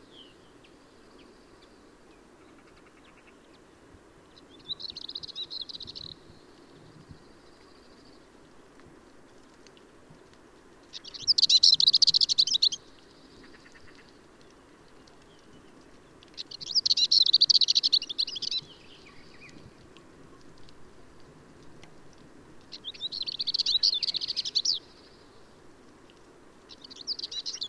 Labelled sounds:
Marmora's Warbler (Curruca sarda)